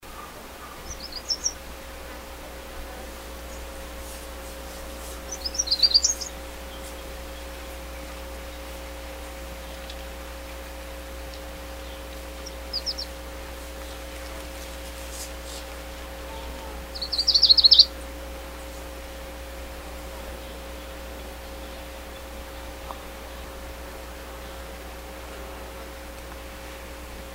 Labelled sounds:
Pink-headed Warbler (Cardellina versicolor)
- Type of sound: song
- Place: Fuentes Georginas, Quetzaltenango, Guatemala
- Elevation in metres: 2300
- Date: 2013-03-05 14:00
- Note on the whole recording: Call playback was used when this pair was heard, male sang shortly after that moving through thick secondary habitat next to the road